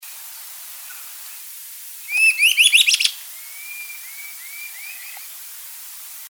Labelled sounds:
Red-billed Scythebill (Campylorhamphus trochilirostris)
- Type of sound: song
- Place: Agua Blanca, Santa Cruz, Bolivia
- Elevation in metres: 500
- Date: 2001-09-25 06:00
- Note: Natural calls from a bird, with another answering, in low-shrub chaco. Overcast and remarkably cool weather